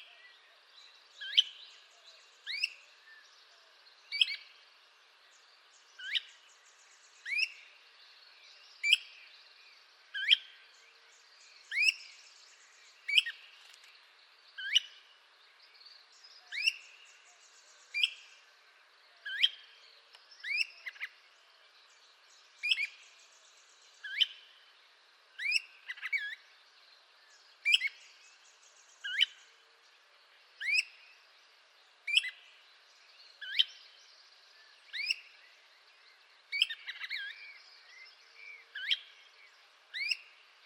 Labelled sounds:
Nutting's Flycatcher (Myiarchus nuttingi)
- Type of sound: dawn song